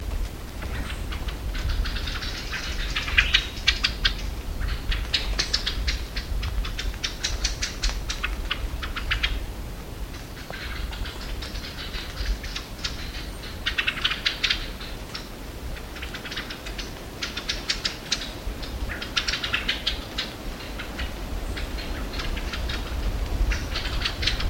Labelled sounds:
Island Thrush (Turdus poliocephalus)
- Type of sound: call
- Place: Timor Barat, Gunung Mutis, Indonesia
- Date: 1999-04-22
- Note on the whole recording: Previously published on AVoCet as AV5702. Certainty: 100%. ID determined by: not specifically indicated; recordist normally sees birds recorded and indicates if any question. GPS: GoogleEarth